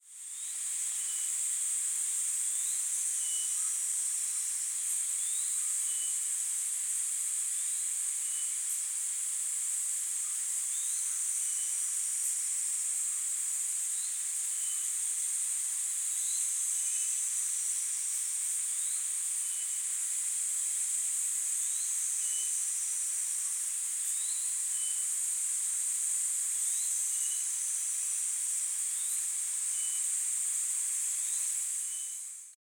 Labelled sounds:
Short-tailed Scimitar Babbler (Napothera danjoui)
- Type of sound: song
- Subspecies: parvirostris
- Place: Bach Ma National Park, Vietnam
- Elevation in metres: 1000
- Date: 2022-06-03 10:00